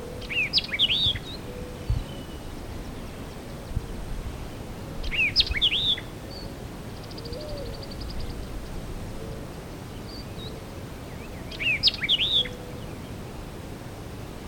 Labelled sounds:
White-eyed Vireo (Vireo griseus)
- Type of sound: song